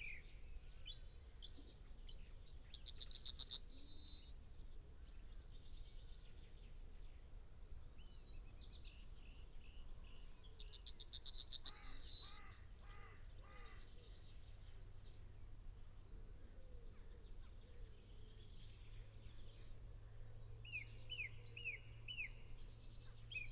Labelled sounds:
Yellowhammer (Emberiza citrinella)
- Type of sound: song